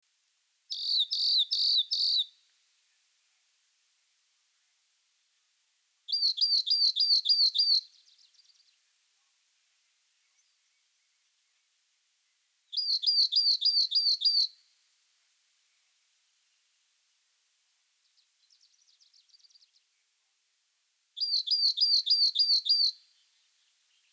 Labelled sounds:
Rock Wren (Salpinctes obsoletus)
- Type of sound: song
- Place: Lazy UO Ranch, Las Animas County, Colorado, United States
- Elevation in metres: 1700
- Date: 2014-05-24 06:34
- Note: A Rock Wren singing from a juniper on a rocky hillside. A Rufous-crowned Sparrow is faintly audible in the background